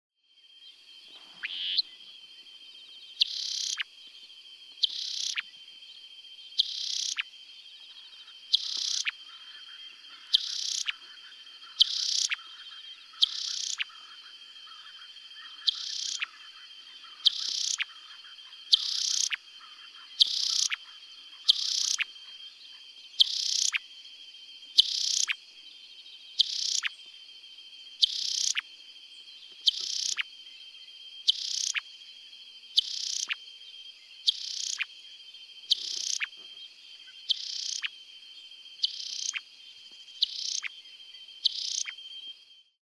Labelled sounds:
Croaking Cisticola (Cisticola natalensis)
- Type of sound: song
- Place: Mutinondo Wilderness area, Northern Province, Zambia
- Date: 2017-12-13 05:30